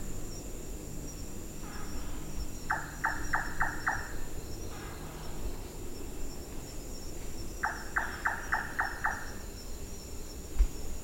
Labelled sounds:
Large-tailed Nightjar (Caprimulgus macrurus)
- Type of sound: song